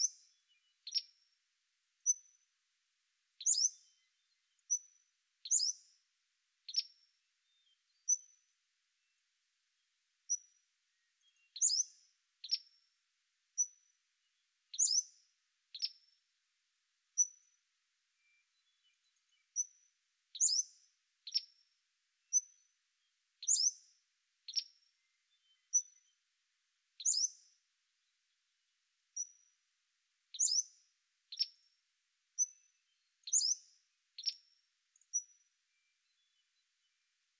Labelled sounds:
Pacific-slope Flycatcher (Empidonax difficilis)
- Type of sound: song